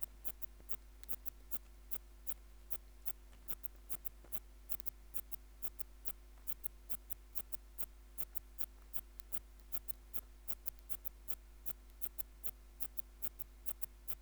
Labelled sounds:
Sickle-bearing Bush-cricket (Phaneroptera falcata)